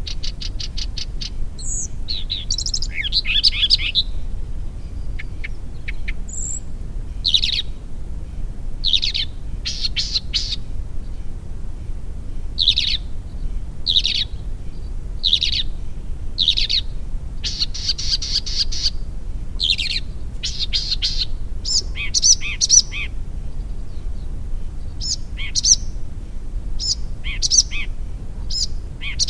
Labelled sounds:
Blyth's Reed Warbler (Acrocephalus dumetorum)
- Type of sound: song